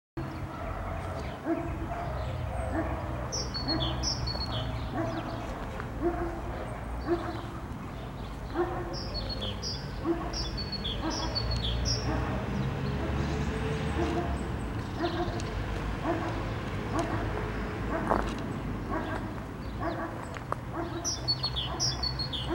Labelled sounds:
Great Tit (Parus major)
- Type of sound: song
- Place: Drăgășani, Municipiul Drăgășani, Județul Vâlcea, Romania
- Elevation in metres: 160
- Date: 2015-03-01 17:00